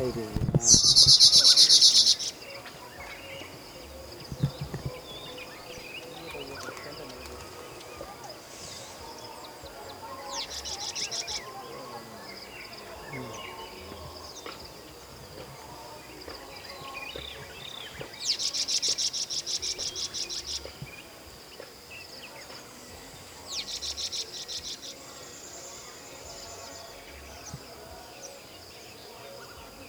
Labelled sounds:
Black Bishop (Euplectes gierowii)
- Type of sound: song
- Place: Gem West (near Imbo), Rangwe, Homa Bay County, Kenya
- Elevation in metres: 1300
- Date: 2023-05-31 07:30